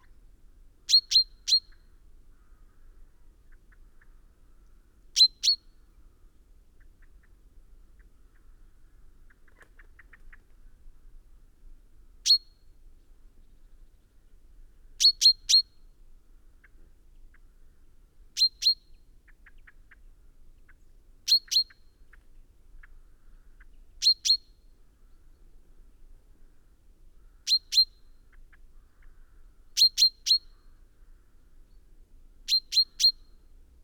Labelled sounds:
Common Chaffinch (Fringilla coelebs)
- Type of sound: call